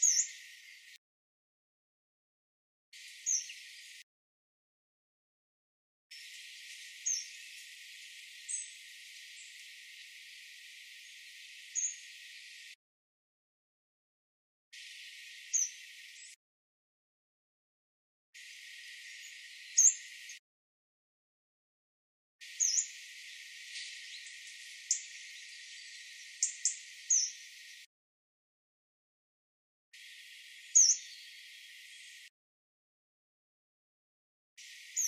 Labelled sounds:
Yellow-browed Warbler (Phylloscopus inornatus)
- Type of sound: call